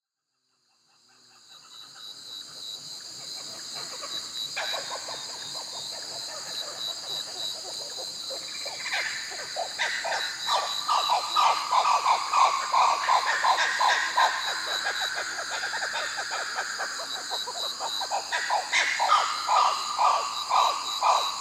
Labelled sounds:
Blue-winged Kookaburra (Dacelo leachii)
- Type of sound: song
- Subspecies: leachii
- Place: Twelve Mile Lagoon, Lakefield National Park, Queensland, Australia
- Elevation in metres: 50
- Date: 2018-09-04 05:00